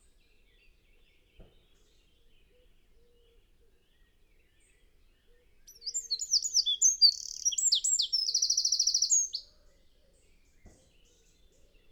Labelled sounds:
Eurasian Wren (Troglodytes troglodytes)
- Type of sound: song